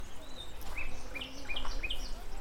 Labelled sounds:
Common Nightingale (Luscinia megarhynchos)
- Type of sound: song
- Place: Baix Camp (near Cambrils), Tarragona, Catalunya, Spain
- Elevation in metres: 0
- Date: 2020-06-07 10:30